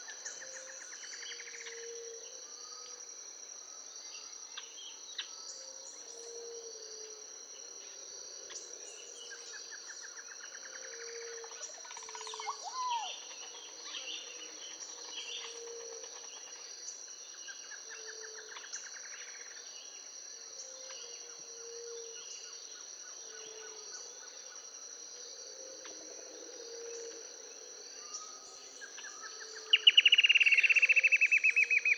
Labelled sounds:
Straight-billed Woodcreeper (Dendroplex picus)
- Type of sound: song